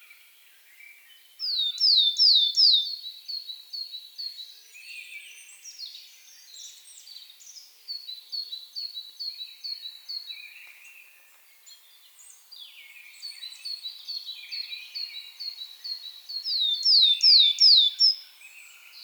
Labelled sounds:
Willow Tit (Poecile montanus)